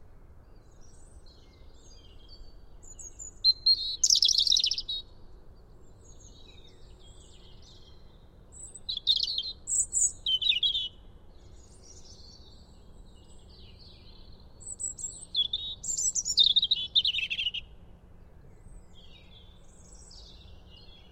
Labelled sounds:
European Robin (Erithacus rubecula)
- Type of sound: song